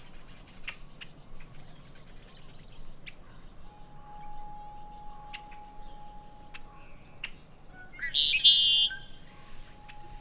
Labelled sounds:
Red-winged Blackbird (Agelaius phoeniceus)